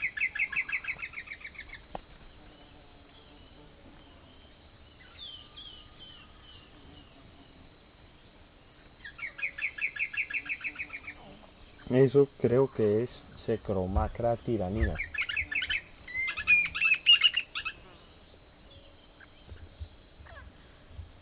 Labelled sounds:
Dusky Antbird (Cercomacroides tyrannina)